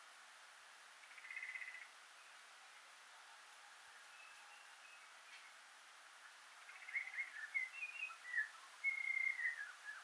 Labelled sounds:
White-crowned Robin-Chat (Cossypha albicapillus)